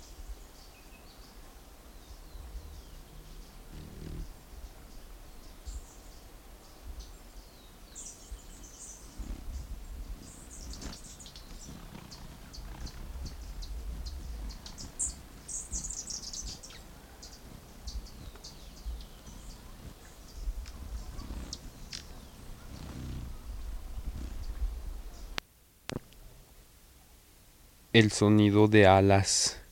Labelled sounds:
Golden-bellied Starfrontlet (Coeligena bonapartei)
- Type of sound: mechanical